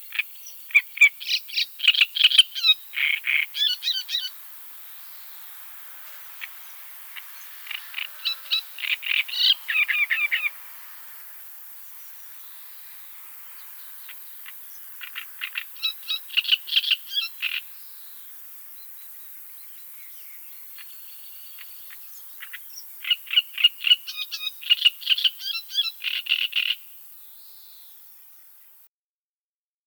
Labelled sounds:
Great Reed Warbler (Acrocephalus arundinaceus)
- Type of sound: song